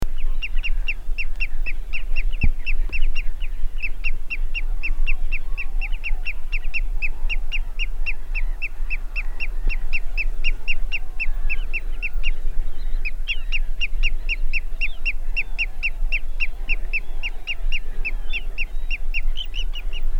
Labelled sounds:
Wood Sandpiper (Tringa glareola)
- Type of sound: alarm call, call
- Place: Siemianówka Reservoir, Podlaskie Voivodeship, Poland
- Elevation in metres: 140
- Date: 2012-08-10 12:00